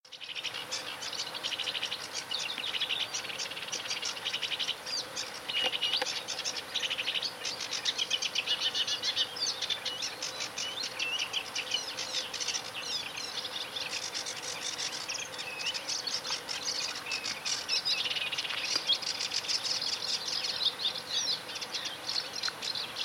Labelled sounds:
Sedge Warbler (Acrocephalus schoenobaenus)
- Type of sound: song
- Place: La Teste-de-Buch, Gironde, Aquitaine Limousin Poitou-Charentes, France
- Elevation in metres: 0
- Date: 2016-04-28 09:00
- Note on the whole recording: A few meters from my position, in some Baccharis halimifolia